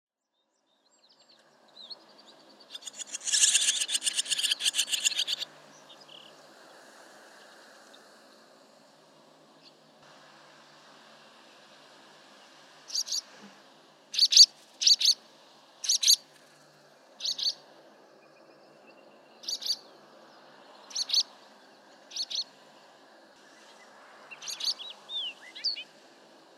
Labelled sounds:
Barn Swallow (Hirundo rustica)
- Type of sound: alarm call, begging call, call
- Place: Plum Island, Newbury, Essex County, Massachusetts, United States
- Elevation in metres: 15
- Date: 2018-06-25 09:30